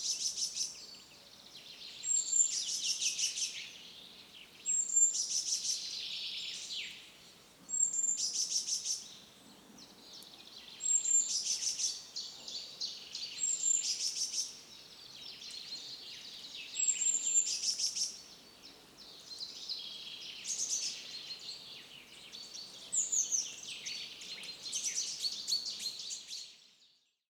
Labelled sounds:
Eurasian Blue Tit (Cyanistes caeruleus)
- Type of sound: call